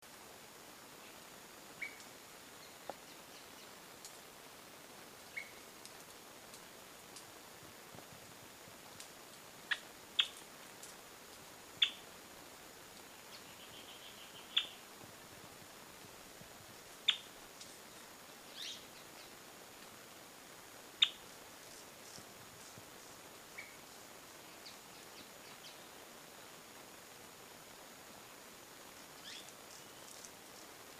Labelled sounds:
Rusty-fronted Tody-Flycatcher (Poecilotriccus latirostris)
- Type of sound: call
- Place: Pouso Alegre Lodge, Poconé, Mato Grosso, Brazil
- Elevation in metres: 120
- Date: 2018-07-12 11:00